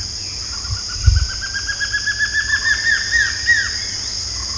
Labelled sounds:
Greyish Mourner (Rhytipterna simplex)
- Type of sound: song
- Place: Cocha Cashu Biological Station, Manu National Park, Peru
- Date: 2001-09-12
- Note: single song. Habitat: Evergreen lowland forest, Flood plain forest. Ref: CC7B196